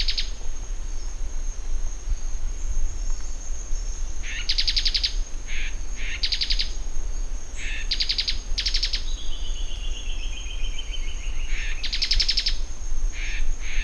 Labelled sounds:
Cinereous Antshrike (Thamnomanes caesius)
- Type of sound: call